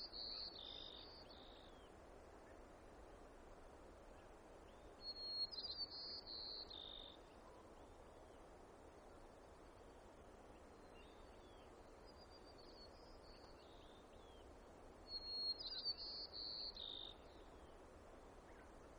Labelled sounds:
White-crowned Sparrow (Zonotrichia leucophrys)
- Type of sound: song